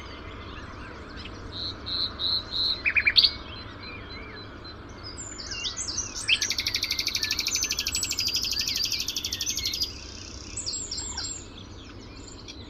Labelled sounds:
Common Nightingale (Luscinia megarhynchos)
- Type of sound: song